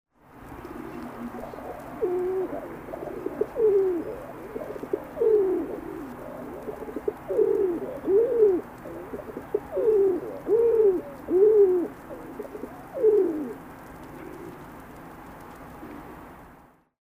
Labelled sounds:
Rock Dove (Columba livia)
- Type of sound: song
- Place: J Street Marina, Chula Vista, San Diego Co, California, United States
- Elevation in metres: 0
- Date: 2019-07-18 06:55